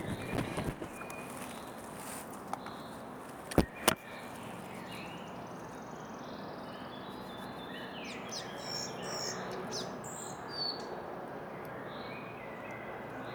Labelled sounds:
Collared Flycatcher (Ficedula albicollis)
- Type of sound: song